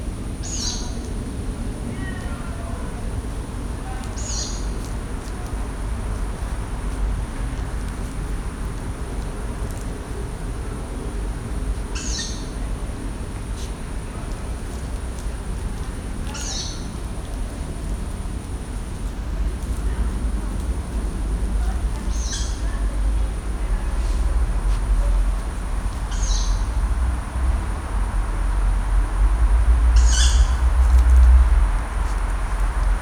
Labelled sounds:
Tawny Owl (Strix aluco)
- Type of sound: begging call
- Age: juvenile
- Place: Kalmthout, Belgium
- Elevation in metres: 0
- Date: 2023-06-27 22:30
- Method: in the hand
- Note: Heard it a few evenings in a row in the garden (lots of trees, rural area). Appeared only after sunset. Flies around (sometimes the sounds came from the left side, few seconds later it was on the right side). Didn't see it because of the darkness. Could be an owl imho (but what type of owl?). Sounds appear with a few seconds interval. Sound is best hearable at the 0:30 mark. Loudness of the recording was adjusted, but no editing in the recording itself